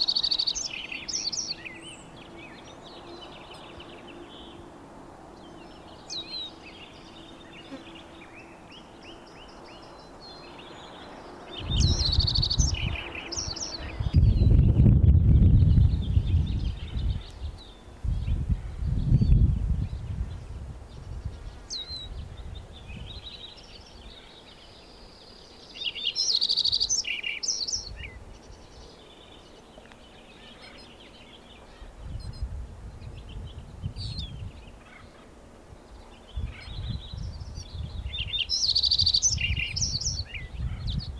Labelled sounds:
Lincoln's Sparrow (Melospiza lincolnii)
- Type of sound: song